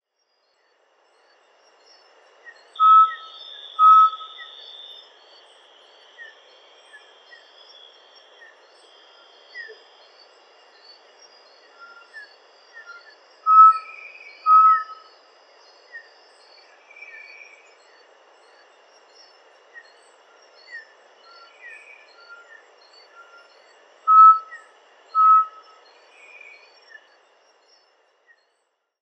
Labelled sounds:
Mountain Scops Owl (Otus spilocephalus)
- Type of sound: call
- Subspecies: vulpes
- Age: adult
- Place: Gohtong Jaya, Pahang, Malaysia
- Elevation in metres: 950
- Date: 2020-07-02 20:30
- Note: 3只